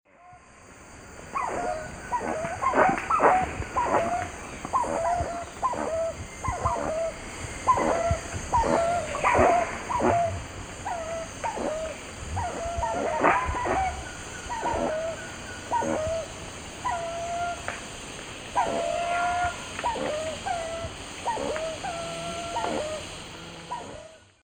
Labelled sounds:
Spix's Guan (Penelope jacquacu)
- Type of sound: call, song
- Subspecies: jacquacu
- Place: Sucumbíos: 'Sacha Lodge', n bank Río Napo, Ecuador
- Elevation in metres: 220
- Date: 1998-02-09